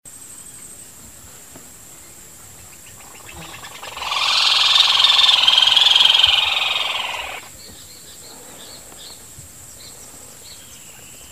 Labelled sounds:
Rufous-sided Crake (Laterallus melanophaius)
- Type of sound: call
- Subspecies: oenops
- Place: Ecuador Sacha Lodge, Sucumbios, Ecuador
- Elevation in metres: 250
- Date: 2007-02-18 16:05